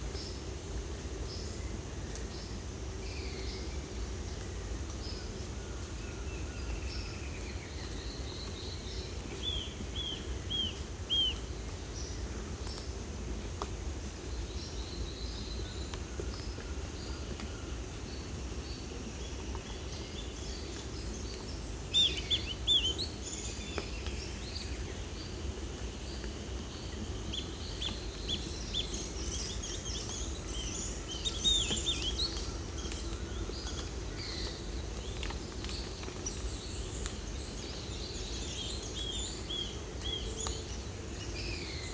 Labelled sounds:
Grey-capped Tyrannulet (Phyllomyias griseocapilla)
- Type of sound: song
- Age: adult
- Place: Rua das Amoreiras, Reserva Florestal Morro Grande, São Lourenço da Serra, São Paulo, Brazil
- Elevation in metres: 1000
- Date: 2020-09-24 06:14
- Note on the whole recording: Behavior: two individuals contacting calls at subcanopy of tall trees (~15 m height). Habitat: secondary forest. Recorded with cell phone and homemade parabolic